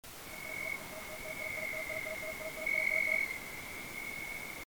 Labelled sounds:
Cloud-forest Screech Owl (Megascops marshalli)
- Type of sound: song
- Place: Apa Apa forest, ridgetop, Bolivia
- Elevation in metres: 2400
- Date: 2011-12-20